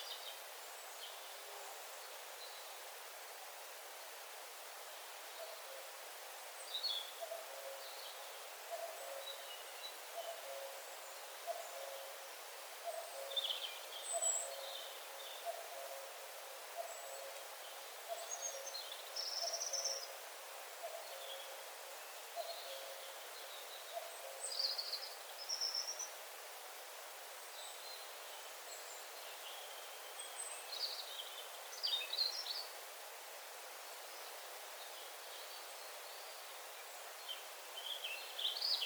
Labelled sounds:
European Robin (Erithacus rubecula)
- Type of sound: song